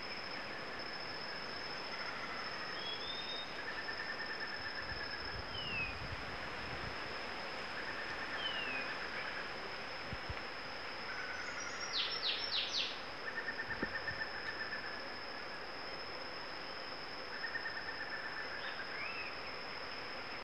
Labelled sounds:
Flavescent Warbler (Myiothlypis flaveola)
- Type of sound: call